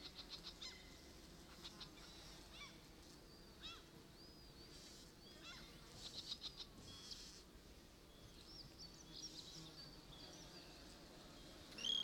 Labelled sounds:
Arctic Tern (Sterna paradisaea)